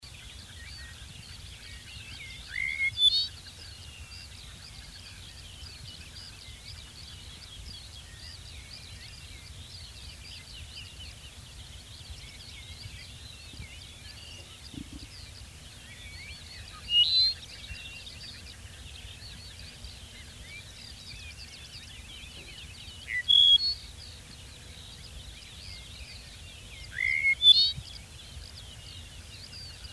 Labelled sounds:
Dupont's Lark (Chersophilus duponti)
- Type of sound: song
- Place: 2.8 km E of Ermita de San Frutos, Hoces del Duratón, Castilla y León, Spain
- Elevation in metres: 1034
- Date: 2014-04-08 07:15
- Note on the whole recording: Dry open plateau with rocks and low herbs